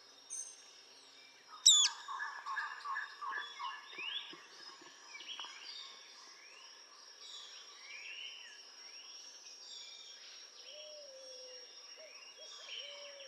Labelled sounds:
Social Flycatcher (Myiozetetes similis)